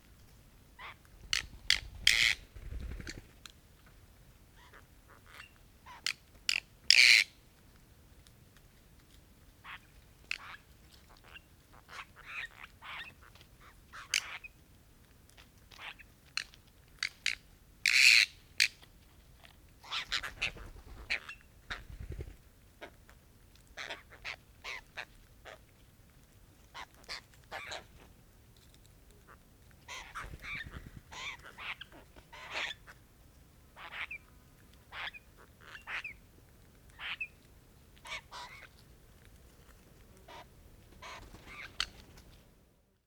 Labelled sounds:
Apostlebird (Struthidea cinerea)
- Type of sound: call
- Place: Mount Moffatt, Maranoa Regional, Queensland, Australia
- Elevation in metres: 650
- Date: 2018-08-22 08:30